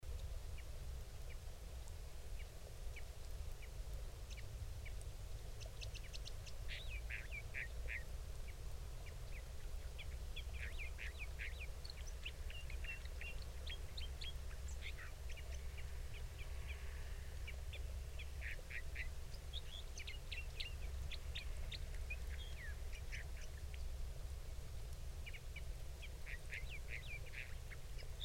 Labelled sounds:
Red Crossbill (Loxia curvirostra)
- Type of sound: call, song
- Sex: female, male
- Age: adult
- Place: Sierra de Segura (near Don Domingo), Jaén, Andalucía, Spain
- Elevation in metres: 1700
- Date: 2021-11-06
- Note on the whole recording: Recogido mediante grabadora pasiva colocada en un punto donde las aves acuden a beber. el hábitat consiste de pinar abierto de media montaña fuertemente escarpado y con matorral. Por la zona discurre un arroyo en el que diversas especies de pájaros beben y se bañan